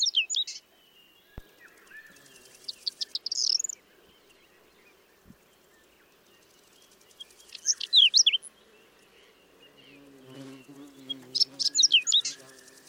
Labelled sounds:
Whinchat (Saxicola rubetra)
- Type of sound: song